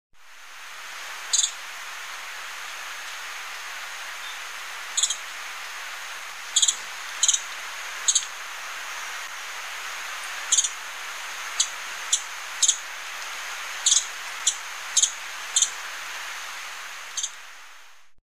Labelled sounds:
Purple-bibbed Whitetip (Urosticte benjamini)
- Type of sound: call, feeding calls of female
- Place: Pichincha: Mindo area, Ecuador
- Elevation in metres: 1400